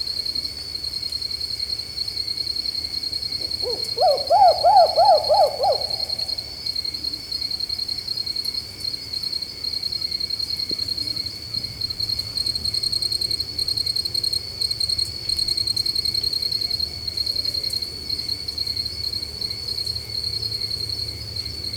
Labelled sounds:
Mottled Owl (Strix virgata)